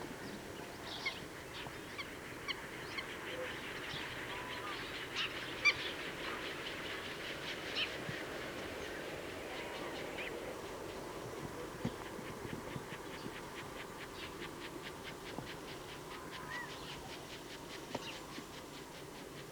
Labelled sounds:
Black-tailed Godwit (Limosa limosa)
- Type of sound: call, flight call
- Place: Moëze, Charente-Maritime, Nouvelle-Aquitaine, France
- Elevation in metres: 0
- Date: 2018-02-04 08:30